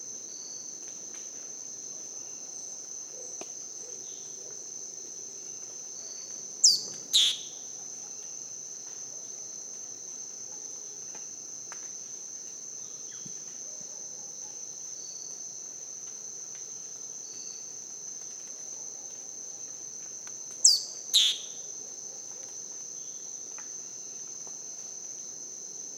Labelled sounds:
Red-headed Manakin (Ceratopipra rubrocapilla)
- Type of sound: song